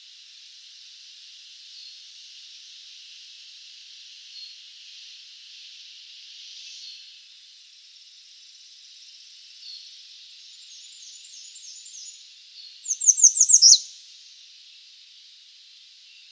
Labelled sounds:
American Redstart (Setophaga ruticilla)
- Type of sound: song